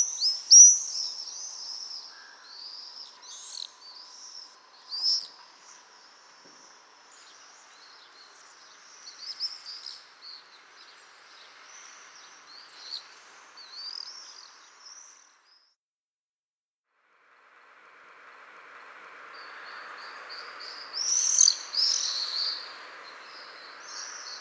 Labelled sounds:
Common Swift (Apus apus)
- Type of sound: flight call